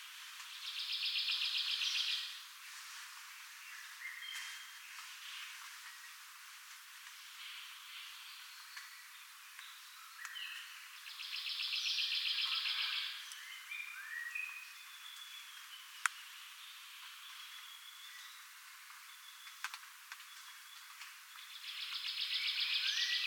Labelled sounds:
Evergreen Forest Warbler (Bradypterus lopezi)
- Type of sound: song
- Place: Dibililo camp, Mafwemiro forest, Mpwapwa, Dodoma Region, Tanzania
- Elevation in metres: 1972
- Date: 2019-06-24 06:58